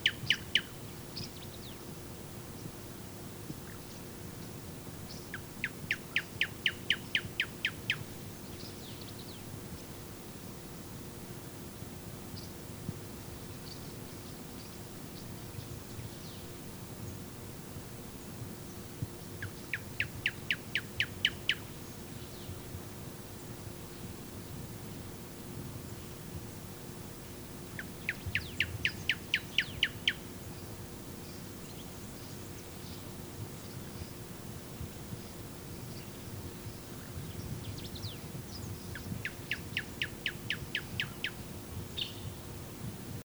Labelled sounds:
Elegant Crescentchest (Melanopareia elegans)
- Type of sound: call